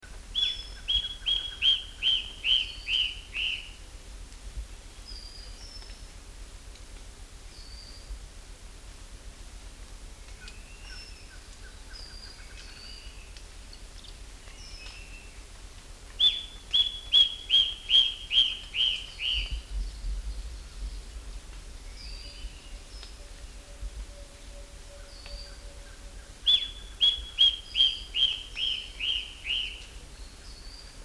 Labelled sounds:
Yellow-browed Antbird (Hypocnemis hypoxantha)
- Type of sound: song
- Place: Cristalino Jungle Lodge, MT, Brazil
- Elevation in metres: 240
- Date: 2004-06-14
- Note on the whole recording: Previously published on AVoCet as AV10100. Certainty: 100%. ID determined by: not specifically indicated; recordist normally sees birds recorded and indicates if any question; matches XC cuts. GPS: Google Earth